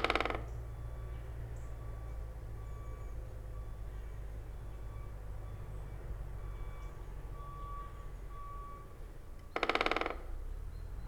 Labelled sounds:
Great Spotted Woodpecker (Dendrocopos major)
- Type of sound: drumming